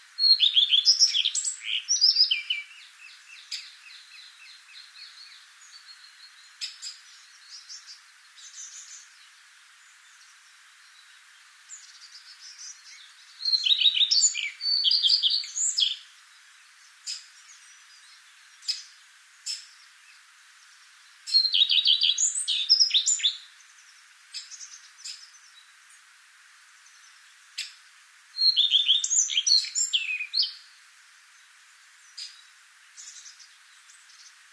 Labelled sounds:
Common Redstart (Phoenicurus phoenicurus)
- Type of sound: Song